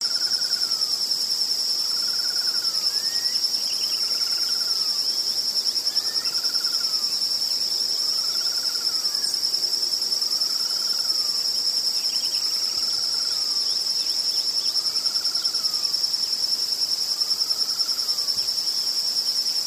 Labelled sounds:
Ash-throated Crake (Mustelirallus albicollis)
- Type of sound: song
- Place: Passo de Torres, Santa Catarina, Brazil
- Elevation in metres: 0
- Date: 2012-12-15 07:30